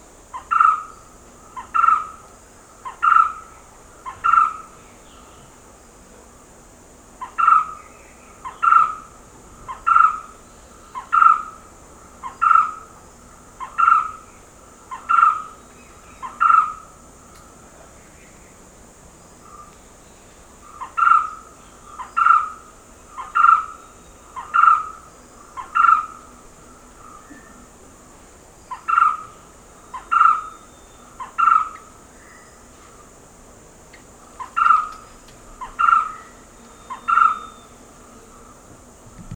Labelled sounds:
White-cheeked Barbet (Psilopogon viridis)
- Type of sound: song